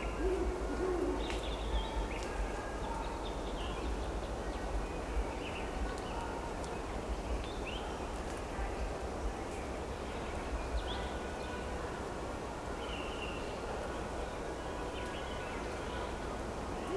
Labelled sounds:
Ural Owl (Strix uralensis)